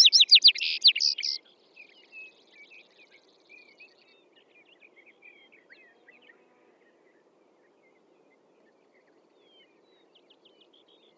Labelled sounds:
Vesper Sparrow (Pooecetes gramineus)
- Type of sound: song